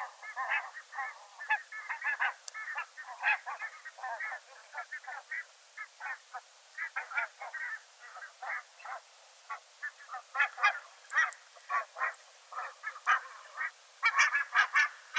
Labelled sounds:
Barnacle Goose (Branta leucopsis)
- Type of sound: flight call